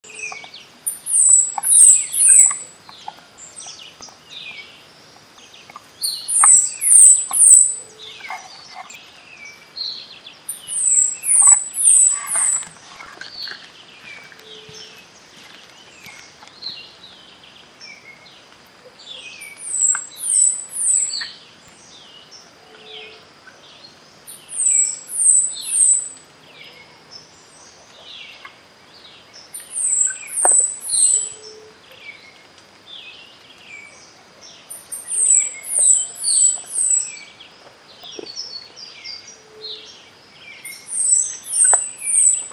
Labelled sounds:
Pectoral Sparrow (Arremon taciturnus)
- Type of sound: song
- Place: Reserva do Setor Sítio de Recreio Caraíbas-Goiânia, Goiás, Brazil
- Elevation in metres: 750
- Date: 2018-01-05 8:36